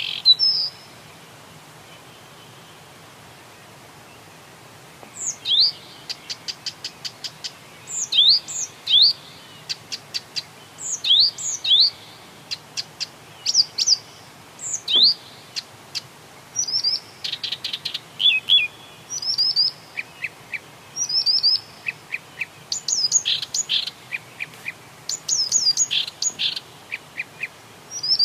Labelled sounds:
Blyth's Reed Warbler (Acrocephalus dumetorum)
- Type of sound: song